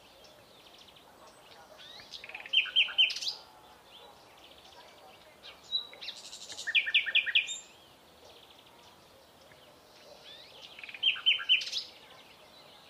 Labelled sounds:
Common Nightingale (Luscinia megarhynchos)
- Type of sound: song